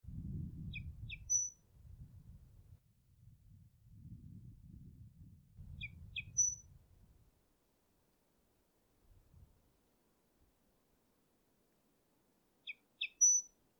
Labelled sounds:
Rufous-winged Sparrow (Peucaea carpalis)
- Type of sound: call, song
- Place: Arivaca Creek, Buenos Aires NWR, Pima County, Arizona, United States
- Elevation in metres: 1100
- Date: 2017-02-05 12:30
- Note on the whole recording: builds to fuller song halfway thru recording